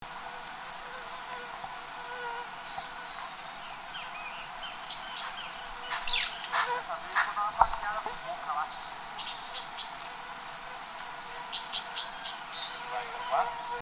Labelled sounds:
Sapphire-spangled Emerald (Chionomesa lactea)
- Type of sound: song
- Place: Caravelas, Bahia, Brazil
- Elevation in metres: 30
- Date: 2017-04-23 09:00